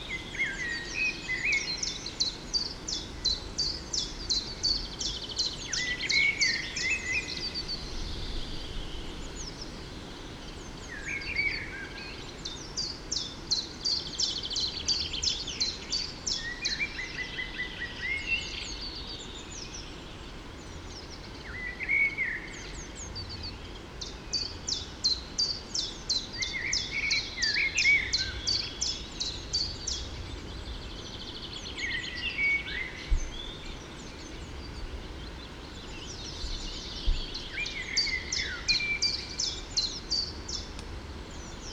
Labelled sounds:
Common Chiffchaff (Phylloscopus collybita)
- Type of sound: song